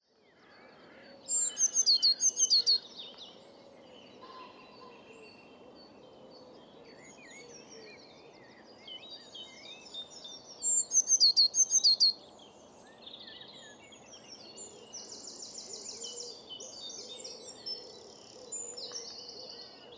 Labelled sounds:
Eurasian Blue Tit (Cyanistes caeruleus)
- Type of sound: song
- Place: Basildon District, Essex, England, United Kingdom
- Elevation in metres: 70
- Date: 2018-05-05 05:30